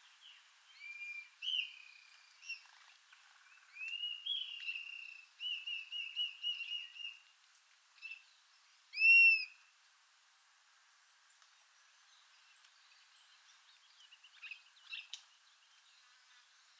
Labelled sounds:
Dusky-capped Flycatcher (Myiarchus tuberculifer)